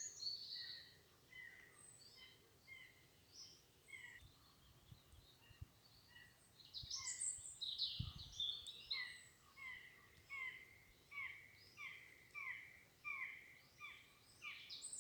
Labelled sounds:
Common Buzzard (Buteo buteo)
- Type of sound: alarm call